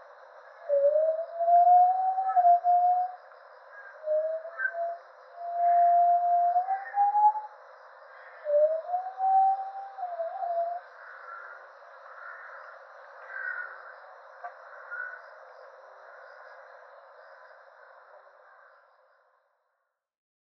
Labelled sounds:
Taiwan Green Pigeon (Treron formosae)
- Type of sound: song